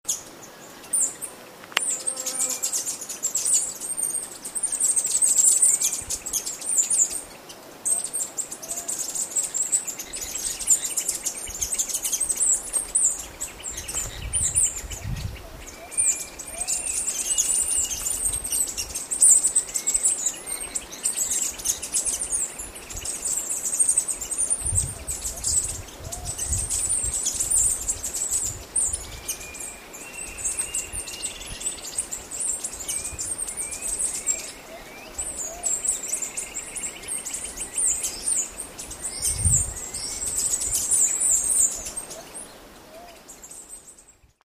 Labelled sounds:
Brassy-breasted Tanager (Tangara desmaresti)
- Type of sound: song
- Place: Araponga, Minas Gerais, Brazil
- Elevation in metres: 950
- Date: 2013-12-27 10:00